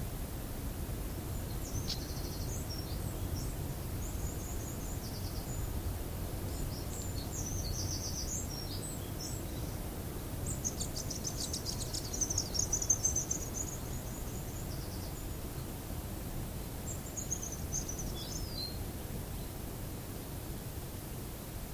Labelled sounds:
Eurasian Reed Warbler (Acrocephalus scirpaceus)
- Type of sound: call